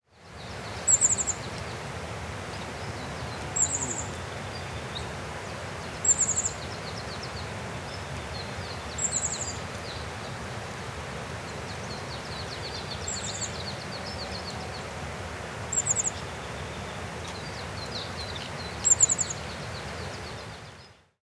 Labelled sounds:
Rufous-fronted Bushtit (Aegithalos iouschistos)
- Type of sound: call
- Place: Polangpati, Rasuwa, Bagmati Province, Nepal
- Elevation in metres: 3100
- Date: 2023-03-05 11:00